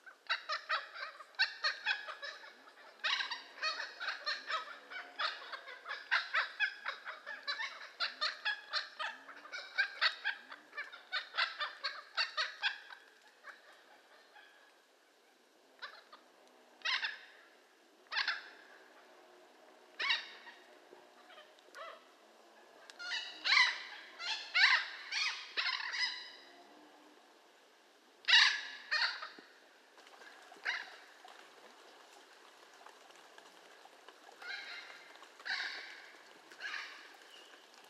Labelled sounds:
Thick-billed Parrot (Rhynchopsitta pachyrhyncha)
- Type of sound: call